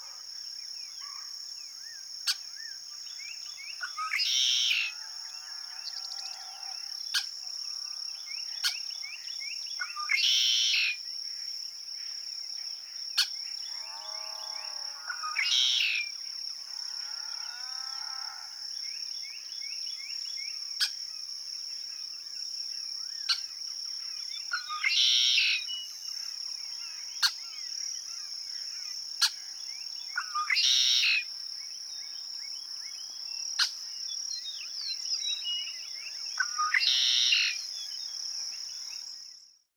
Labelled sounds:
Red-winged Blackbird (Agelaius phoeniceus)